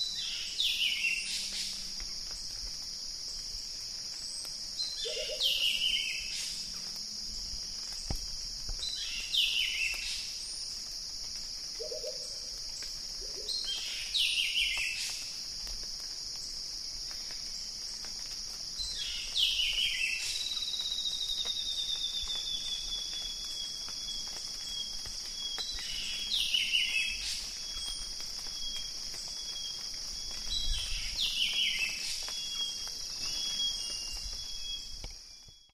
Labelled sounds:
Balicassiao (Dicrurus balicassius)
- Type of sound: song